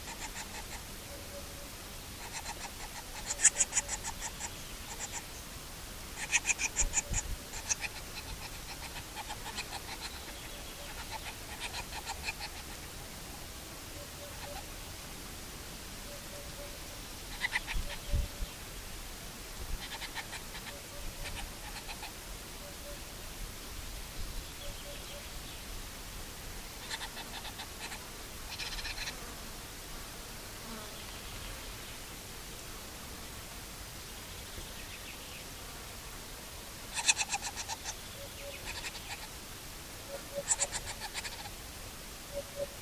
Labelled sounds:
Middle Spotted Woodpecker (Dendrocoptes medius)
- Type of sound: begging call